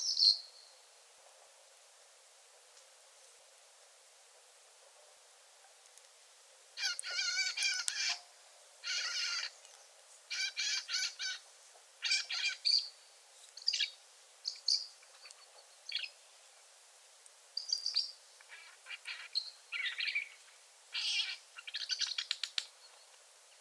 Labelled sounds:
Great Grey Shrike (Lanius excubitor)